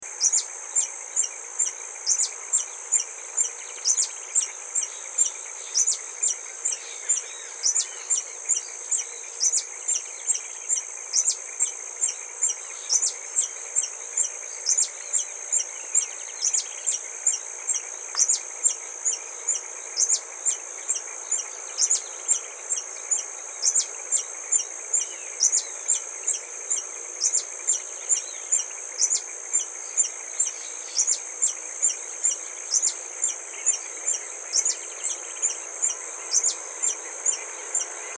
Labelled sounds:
Planalto Hermit (Phaethornis pretrei)
- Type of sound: song
- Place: Tarapoto, San Martin, Peru
- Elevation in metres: 340
- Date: 2013-09-19 09:21
- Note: Bird quite common here: large Phaetornis, very rufous rump. Seen flying around bush where this individual was singing but bird not seen singing: 95% certain. High-pass <400 Hz, volume not increased